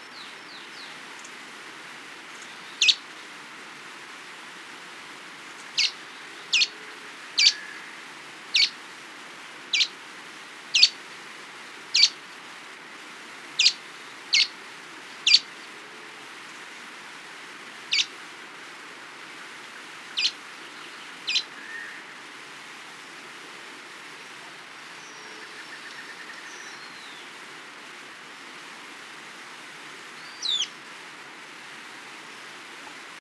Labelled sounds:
Sooty-fronted Spinetail (Synallaxis frontalis)
- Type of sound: call